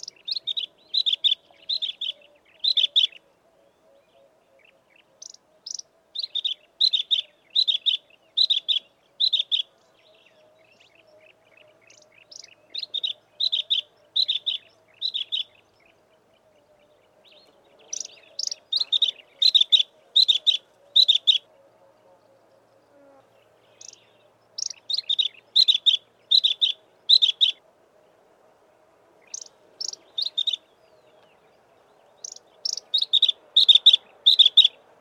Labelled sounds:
Long-billed Crombec (Sylvietta rufescens)
- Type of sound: song